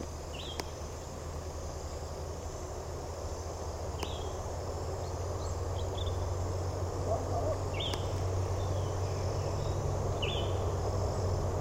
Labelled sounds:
Mountain Honeyeater (Microptilotis orientalis)
- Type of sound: call
- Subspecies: becki
- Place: Lai-Mambis, Enga Province, Papua New Guinea
- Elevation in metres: 2300
- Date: 2018-07-03 09:00